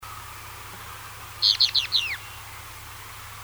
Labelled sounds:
Plain-crested Elaenia (Elaenia cristata)
- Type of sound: song
- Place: Guiné, Bahia, Brazil
- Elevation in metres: 1000
- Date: 2001-11-19 07:17